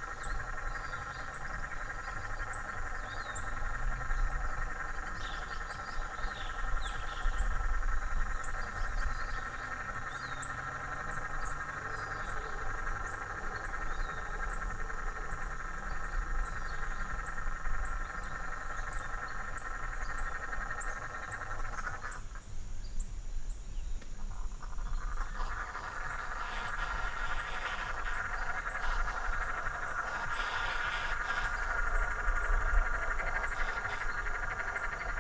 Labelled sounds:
Greater Ani (Crotophaga major)
- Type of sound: song